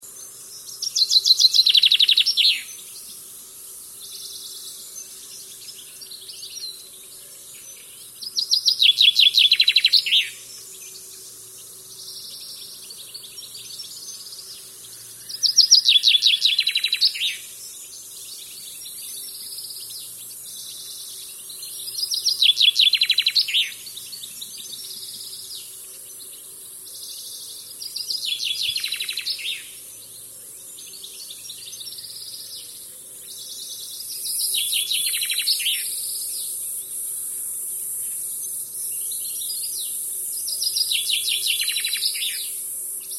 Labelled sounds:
Common Chaffinch (Fringilla coelebs)
- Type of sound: song
- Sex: male
- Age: adult
- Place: Alfés, el Segrià, Catalunya, Spain
- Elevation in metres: 220
- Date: 2022-06-11 11:00